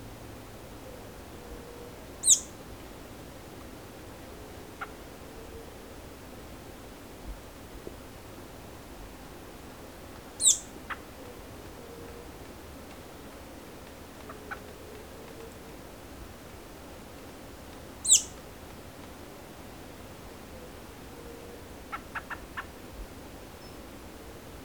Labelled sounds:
Rufous-bellied Thrush (Turdus rufiventris)
- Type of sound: call